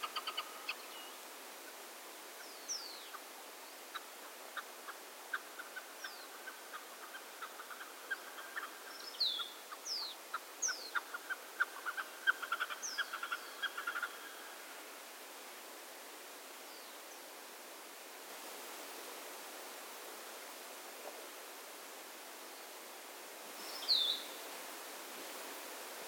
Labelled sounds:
Philby's Partridge (Alectoris philbyi)
- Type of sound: call